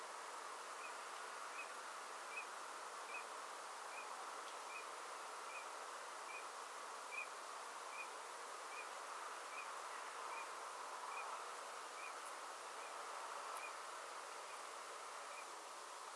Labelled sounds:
Eurasian Teal (Anas crecca)
- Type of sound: nocturnal flight call
- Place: Ireland (near Upper Rathduff), Cork, County Cork, Ireland
- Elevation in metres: 160
- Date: 2021-03-23 21:00